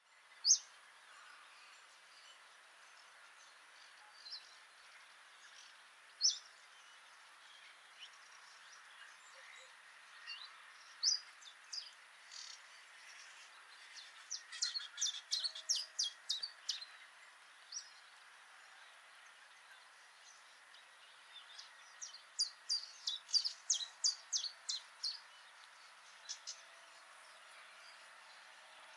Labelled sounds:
Common Chiffchaff (Phylloscopus collybita)
- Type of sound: call, song
- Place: Technopôle, Dakar, Senegal
- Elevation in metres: 0
- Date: 2017-11-19 08:00